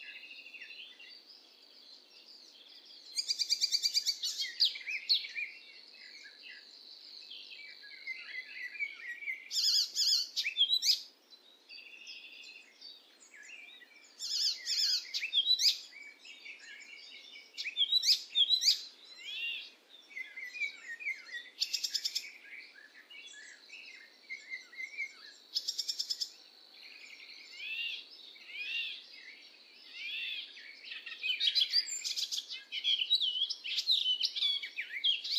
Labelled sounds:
Icterine Warbler (Hippolais icterina)
- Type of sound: song